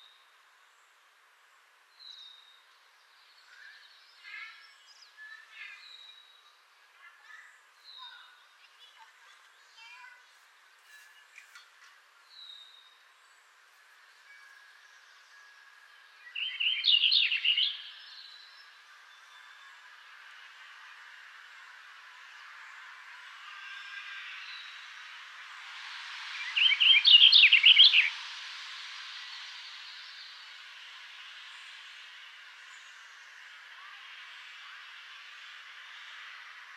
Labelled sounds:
Purple Finch (Haemorhous purpureus)
- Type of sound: song